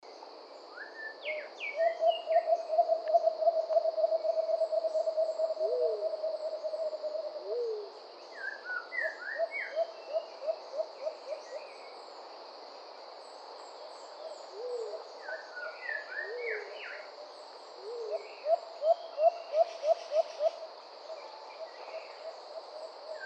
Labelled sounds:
White-eared Brown Dove (Phapitreron leucotis)
- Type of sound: song
- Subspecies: nigrorum
- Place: Nug-As Forest, Alcoy, Cebu, Central Visayas, Philippines
- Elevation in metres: 750
- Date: 2020-03-04 07:05